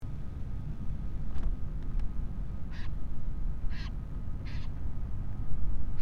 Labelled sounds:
Common Snipe (Gallinago gallinago)
- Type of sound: nocturnal flight call
- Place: Petiville, France
- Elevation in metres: 10
- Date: 2024-01-23 21:30